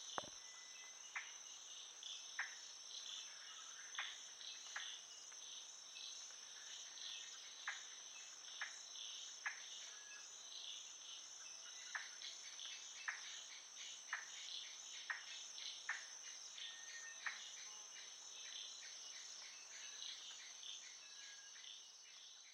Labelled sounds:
Western Nicator (Nicator chloris)
- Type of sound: call